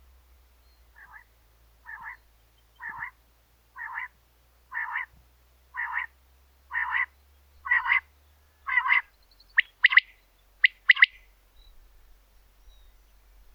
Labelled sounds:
Common Quail (Coturnix coturnix)
- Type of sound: song
- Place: Bottorp, Kalmar, Kalmar County, Sweden
- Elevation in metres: 10
- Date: 2021-05-24 21:30